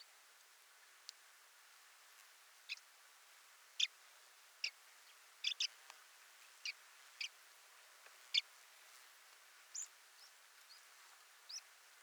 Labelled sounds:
European Rock Pipit (Anthus petrosus)